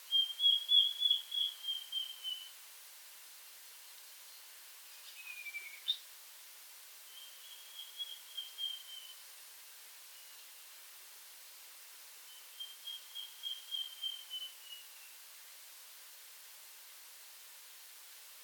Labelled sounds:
Black-faced Antbird (Myrmoborus myotherinus)
- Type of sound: song